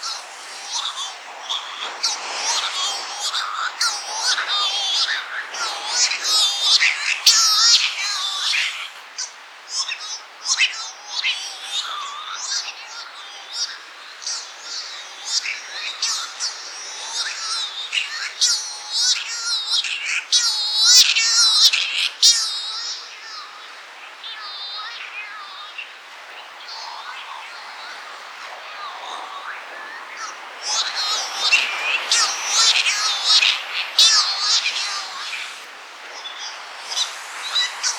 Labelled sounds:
Scopoli's Shearwater (Calonectris diomedea)